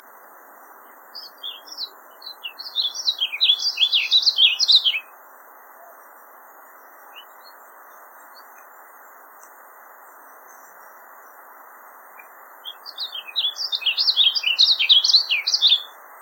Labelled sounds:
Warbling Vireo (Vireo gilvus)
- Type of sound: song
- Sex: male
- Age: adult
- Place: Rock Creek, Mono County, California, United States
- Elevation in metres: 2600
- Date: 2019-06-20 10:00